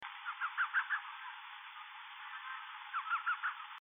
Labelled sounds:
Elf Owl (Micrathene whitneyi)
- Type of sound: song
- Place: La Colorada, Santa Catarina, Nuevo Leon, Mexico
- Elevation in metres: 900
- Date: 2022-05-14 21:19